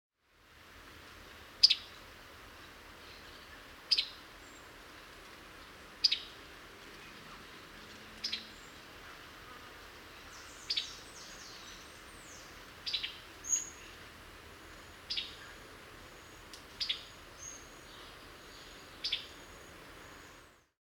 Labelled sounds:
Summer Tanager (Piranga rubra)
- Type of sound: call
- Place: Gamboa rainforest reserve, Panama
- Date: 2015-02-21 12:00